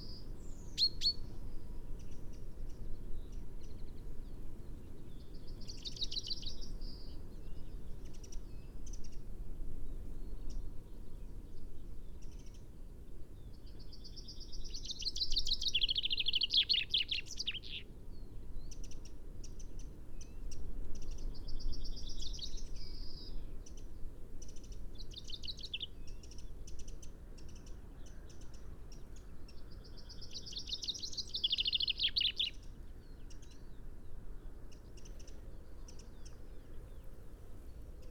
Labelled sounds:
Common Chaffinch (Fringilla coelebs)